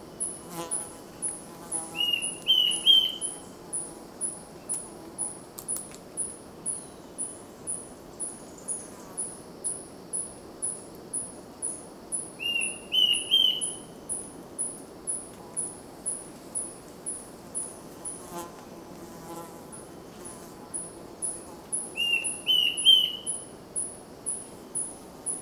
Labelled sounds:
Cundinamarca Antpitta (Grallaria kaestneri)
- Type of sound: song